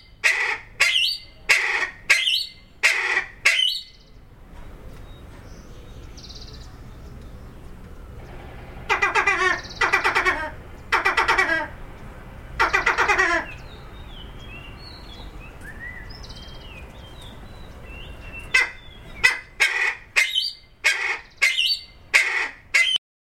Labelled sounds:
Cheer Pheasant (Catreus wallichii)
- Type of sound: call
- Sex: female
- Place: Sarahan, Shimla, Himachal Pradesh, India
- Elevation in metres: 2200
- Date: 2013-06-06 18:30